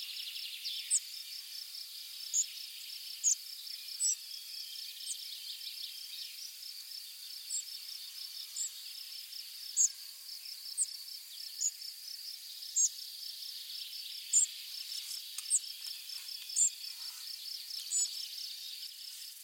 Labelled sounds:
Spotted Flycatcher (Muscicapa striata)